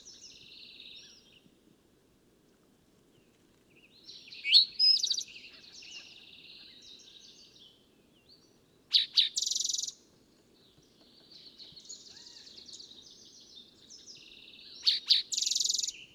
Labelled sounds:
Spotted Towhee (Pipilo maculatus)
- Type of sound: song